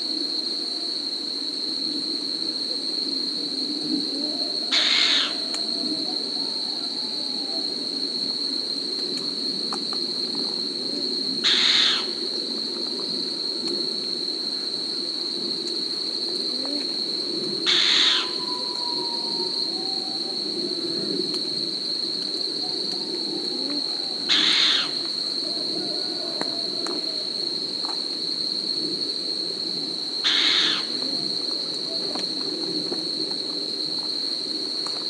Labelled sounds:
Striped Owl (Asio clamator)
- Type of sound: call